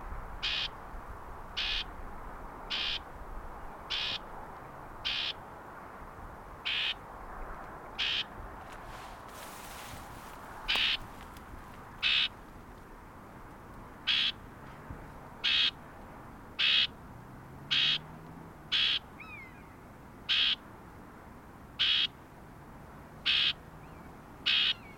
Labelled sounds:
Common Whitethroat (Curruca communis)
- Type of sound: alarm call